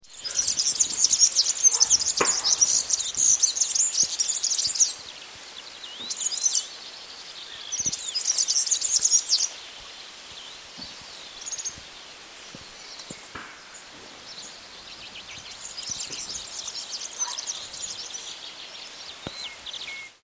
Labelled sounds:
European Serin (Serinus serinus)
- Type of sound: song
- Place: Kąty, Mazowieckie, Poland
- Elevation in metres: 100
- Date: 2009-06-13
- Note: Song of male and distant noise of scare-away propane gun